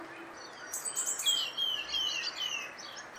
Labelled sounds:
Sooty Grassquit (Asemospiza fuliginosa)
- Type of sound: song
- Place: Goiânia, Goiás, Fazenda Lageado, Brazil
- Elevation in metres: 900
- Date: 2022-09-07 7:36